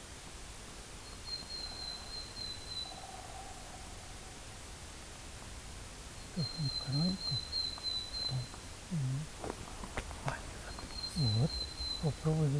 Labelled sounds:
Willow Tit (Poecile montanus)
- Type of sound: song